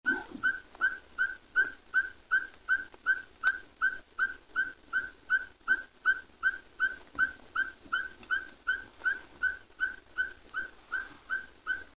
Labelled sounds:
Ferruginous Pygmy Owl (Glaucidium brasilianum)
- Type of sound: song
- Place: Santiago, Santiago, Nuevo Leon, Mexico
- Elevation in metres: 700
- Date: 2023-08-04 04:34